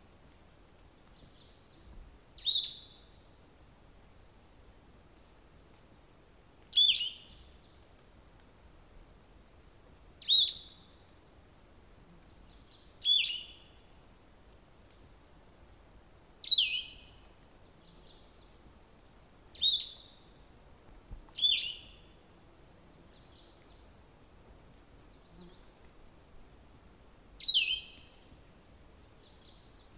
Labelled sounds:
Blue-headed Vireo (Vireo solitarius)
- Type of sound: song